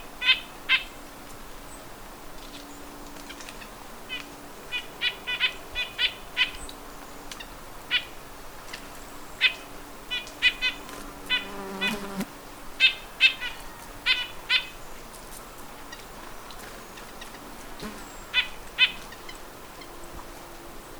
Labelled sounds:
Red-breasted Nuthatch (Sitta canadensis)
- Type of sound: call